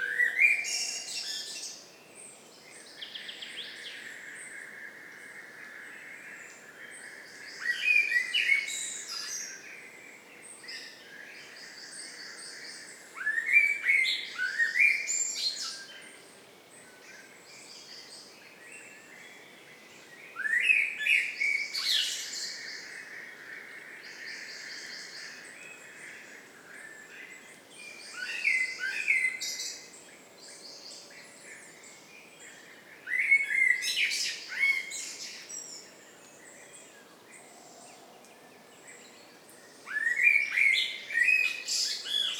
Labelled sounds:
Common Blackbird (Turdus merula)
- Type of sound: song